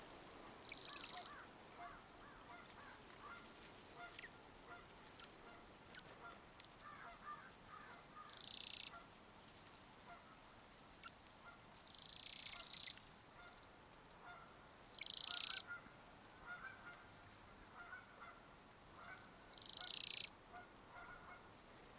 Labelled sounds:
Bohemian Waxwing (Bombycilla garrulus)
- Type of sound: song
- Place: Beaver Creek Conservation Area, Saskatchewan, Canada
- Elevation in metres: 500
- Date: 2016-03-27 13:20
- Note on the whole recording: Recorded with Sennheiser ME66 /K6 and Olympus LS-14. Modifications: HPF 1000 Hz with 6 dB roll-off. Focused in on one individual in a flock of ~50 BOWA. Same flock as XC309046, XC309047 and XC309049